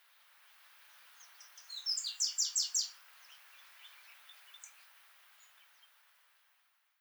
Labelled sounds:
Variable Sunbird (Cinnyris venustus)
- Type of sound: song
- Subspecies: venustus
- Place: Diembéring (dunes), Oussouye, Casamance, Senegal
- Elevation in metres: 10
- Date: 2017-03-07 08:00